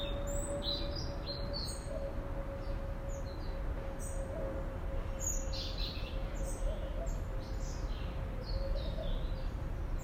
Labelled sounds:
European Robin (Erithacus rubecula)